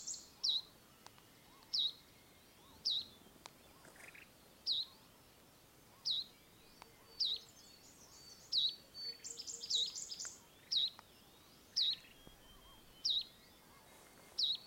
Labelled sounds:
Black-throated Prinia (Prinia atrogularis)
- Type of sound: call
- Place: Fakim, Kiphire, Nagaland, India
- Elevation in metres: 1900
- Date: 2016-05-07 06:36